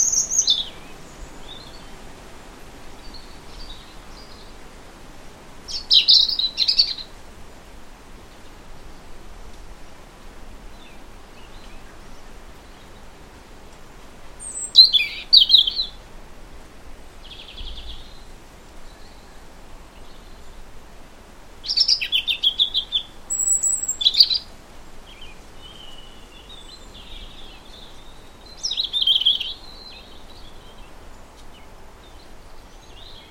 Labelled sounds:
European Robin (Erithacus rubecula)